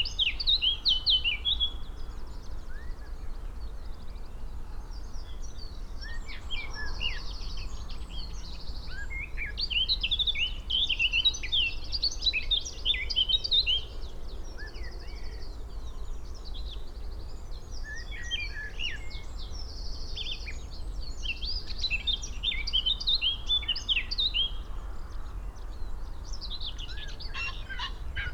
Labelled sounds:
Eurasian Blackcap (Sylvia atricapilla)
- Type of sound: song